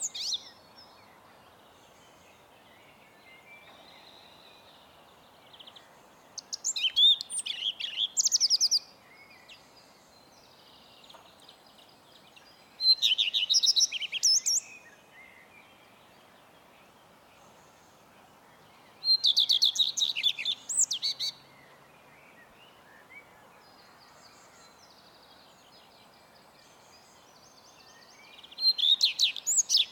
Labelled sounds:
Common Redstart (Phoenicurus phoenicurus)